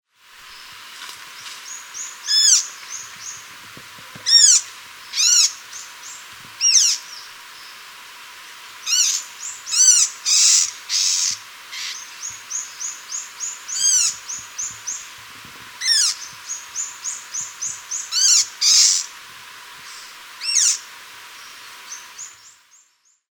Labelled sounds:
Slaty Antwren (Myrmotherula schisticolor)
- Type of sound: call, song
- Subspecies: schisticolor
- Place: Milpe, Pichincha, Ecuador
- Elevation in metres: 1150
- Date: 2006-09-30
- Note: Female calls in the foreground while male sings in the background